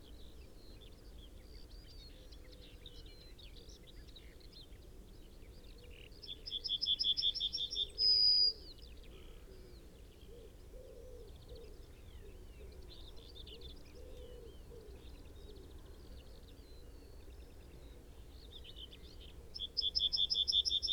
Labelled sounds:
Yellowhammer (Emberiza citrinella)
- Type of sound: song